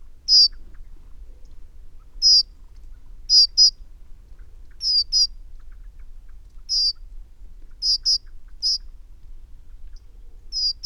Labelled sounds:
Dunnock (Prunella modularis)
- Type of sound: call